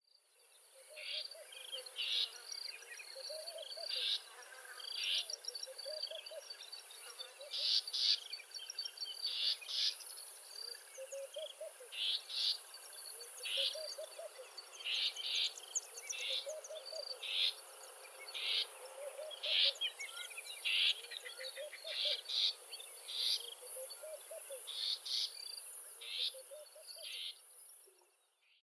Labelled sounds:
Marsh Warbler (Acrocephalus palustris)
- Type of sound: alarm call
- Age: adult
- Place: City of Matlosana (near Klerksdorp), Southern DC, North West, South Africa
- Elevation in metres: 1400
- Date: 2021-12-27 14:00
- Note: Calling from low bushes along road